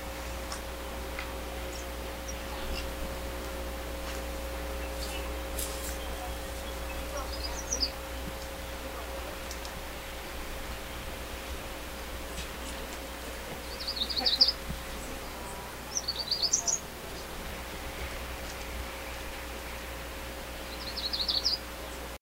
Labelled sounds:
Pink-headed Warbler (Cardellina versicolor)
- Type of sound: song